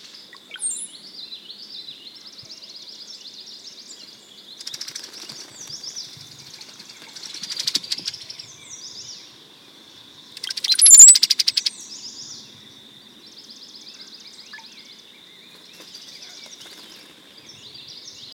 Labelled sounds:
Brown-headed Cowbird (Molothrus ater)